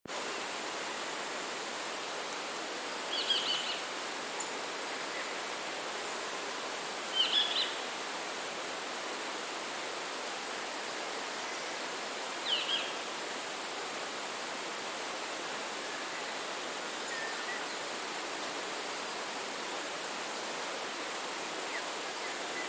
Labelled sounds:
Eurasian Golden Oriole (Oriolus oriolus)
- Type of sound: call
- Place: Spree-Neiße (near Döbern), Brandenburg, Germany
- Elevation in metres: 140
- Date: 2014-07-19 09:00
- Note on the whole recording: Im Mischwald